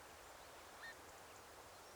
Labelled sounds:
Fieldfare (Turdus pilaris)
- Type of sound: flight call
- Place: Armorique Natural Regional Park (near Ouessant), Finistère, Bretagne, France
- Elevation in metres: 30
- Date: 2018-10-30 09:00